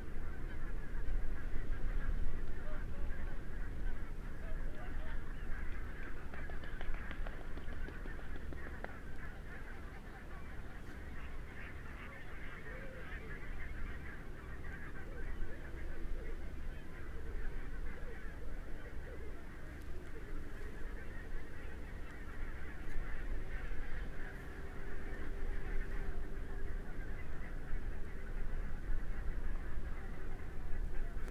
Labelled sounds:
Barnacle Goose (Branta leucopsis)